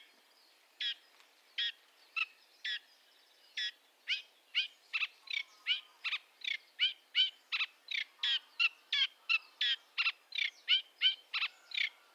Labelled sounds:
Eurasian Reed Warbler (Acrocephalus scirpaceus)
- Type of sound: song
- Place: Hjälstaviken, Enköping, Sweden
- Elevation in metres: 0
- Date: 2016-06-16 03:00